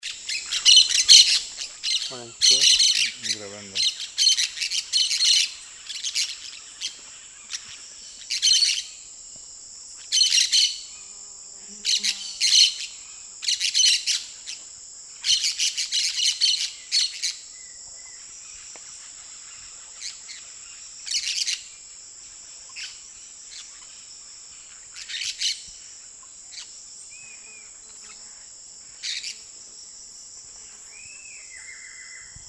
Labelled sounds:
White-winged Parakeet (Brotogeris versicolurus)
- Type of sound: call
- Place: San Lorenzo, Loreto, Peru
- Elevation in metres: 160
- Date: 2013-06-10 10:00